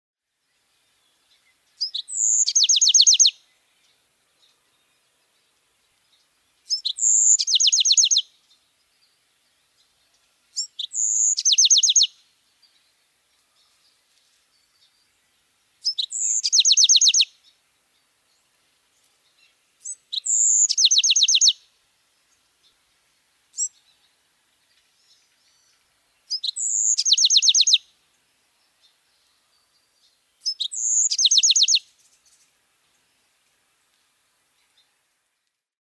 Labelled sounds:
Bewick's Wren (Thryomanes bewickii)
- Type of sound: song
- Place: Bird and Butterfly Garden, Tijuana River Valley Regional Park, San Diego Co, California, United States
- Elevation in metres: 10
- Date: 2021-02-08 09:40